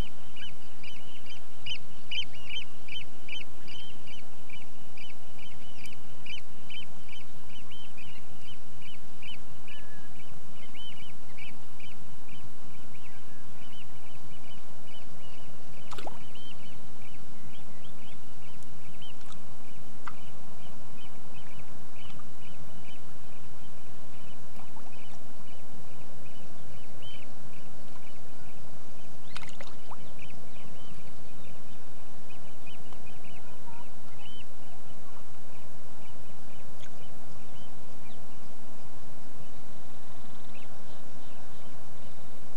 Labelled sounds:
Eurasian Oystercatcher (Haematopus ostralegus)
- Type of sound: nocturnal flight call